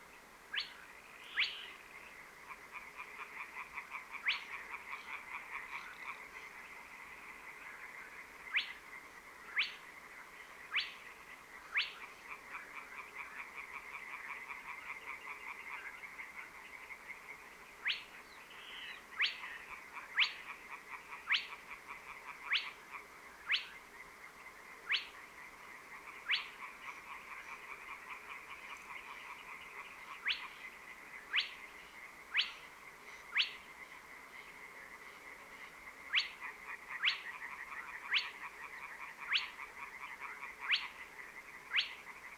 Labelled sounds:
Spotted Crake (Porzana porzana)
- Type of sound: song
- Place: Lubelskie Voivodship, Poland
- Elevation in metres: 100
- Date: 2021-05-24 21:20
- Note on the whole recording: meadow with water (Hyla arborea)